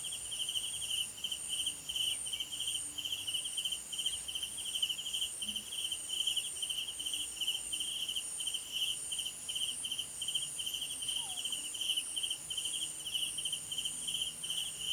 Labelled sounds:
Collared Scops Owl (Otus lettia)
- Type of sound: song